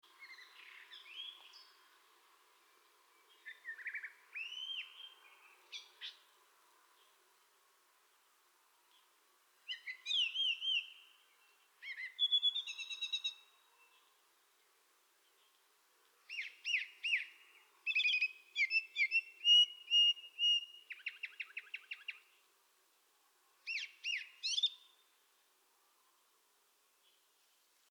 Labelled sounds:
Chinese Blackbird (Turdus mandarinus)
- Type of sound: song
- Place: Luojing Water Conservation Forest, Shanghai, China
- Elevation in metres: 0
- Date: 2019-03-19 09:28